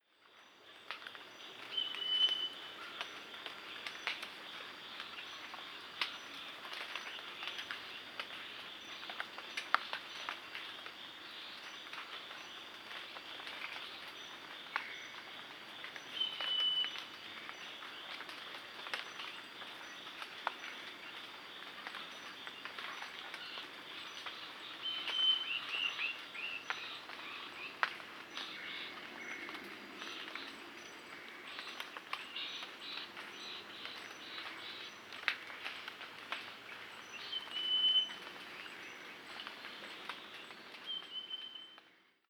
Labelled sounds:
Rufous-winged Philentoma (Philentoma pyrhoptera)
- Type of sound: song
- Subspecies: pyrhoptera
- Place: Rainforest Discovery Centre, Sandakan, Sabah, Malaysia
- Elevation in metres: 50
- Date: 2017-12-23 08:26